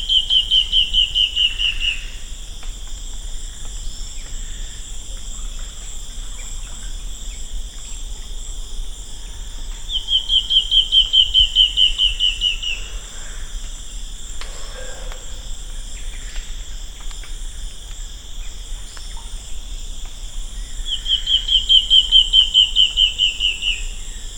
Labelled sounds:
Black-faced Antbird (Myrmoborus myotherinus)
- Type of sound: song